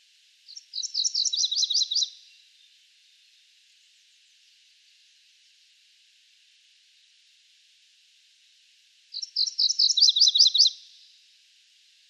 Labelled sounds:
MacGillivray's Warbler (Geothlypis tolmiei)
- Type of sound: song